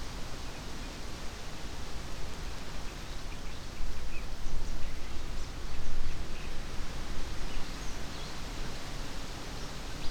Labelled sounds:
Eurasian Blackcap (Sylvia atricapilla)